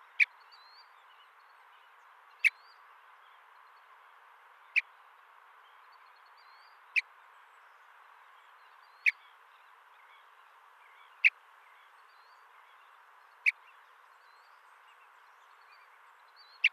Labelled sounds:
Western Meadowlark (Sturnella neglecta)
- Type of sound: call